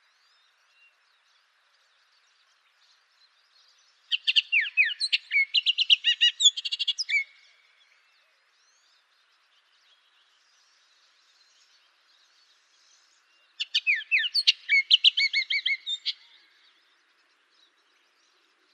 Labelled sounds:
Bullock's Oriole (Icterus bullockii)